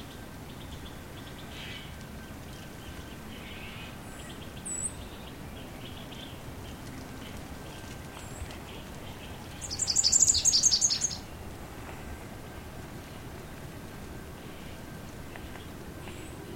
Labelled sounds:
Rufous-crowned Sparrow (Aimophila ruficeps)
- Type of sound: song